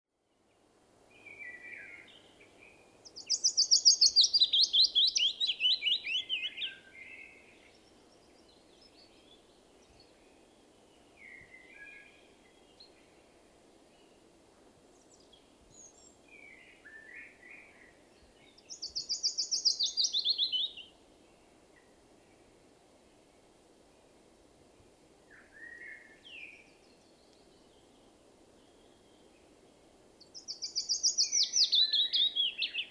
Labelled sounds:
Willow Warbler (Phylloscopus trochilus)
- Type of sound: song
- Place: Furnes, Hosbjor, county of Hedmark, Norway
- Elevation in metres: 420
- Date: 2013-05-07 18:00